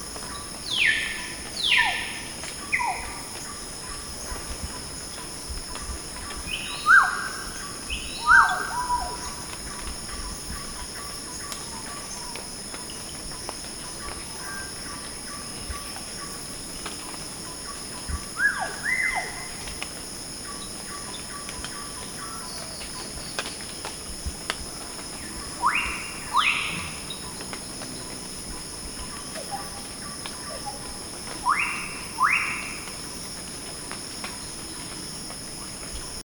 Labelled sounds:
White-crowned Shama (Copsychus stricklandii)
- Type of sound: song